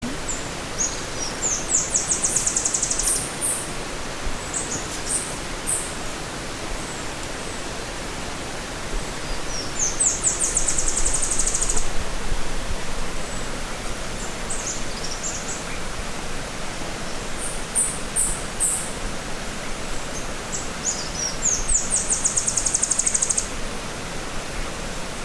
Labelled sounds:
Rufous-rumped Antwren (Euchrepomis callinota)
- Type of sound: song
- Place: Vda/La Esperanza San Francisco, Putumayo, Colombia
- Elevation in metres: 1600
- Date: 2016-01-23 10:30